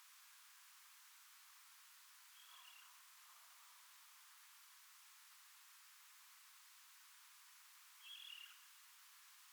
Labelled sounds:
Water Rail (Rallus aquaticus)
- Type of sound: nocturnal flight call
- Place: Osona (near Prats de Lluçanès), Barcelona, Catalunya, Spain
- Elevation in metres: 700
- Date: 2021-03-29 00:50